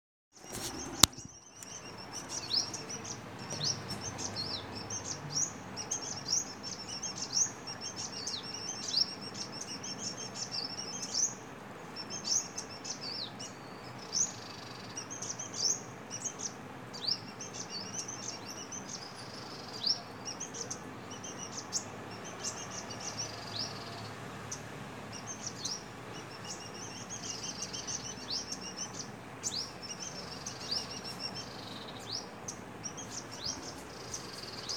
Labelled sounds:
Grey-breasted Prinia (Prinia hodgsonii)
- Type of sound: call
- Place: Ratnagiri, Ratnagiri, Maharashtra, India
- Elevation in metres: 60
- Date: 2018-05-02 06:30